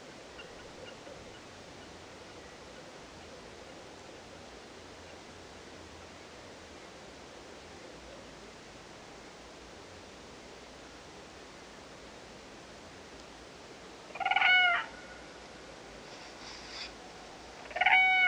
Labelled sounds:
Common Crane (Grus grus)